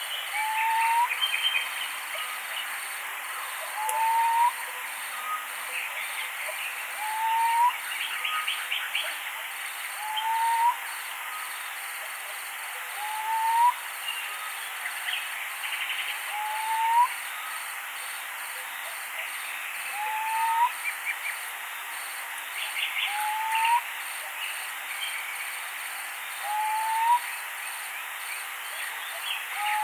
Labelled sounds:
Little Owl (Athene noctua)